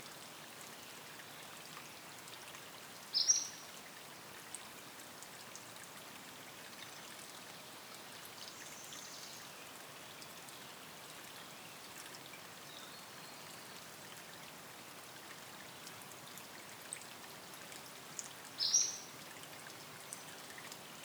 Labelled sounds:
Acadian Flycatcher (Empidonax virescens)
- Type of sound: song
- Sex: male
- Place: McMaster Forest (near Hamilton), Hamilton Division, Ontario, Canada
- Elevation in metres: 120
- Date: 2019-06-19 07:20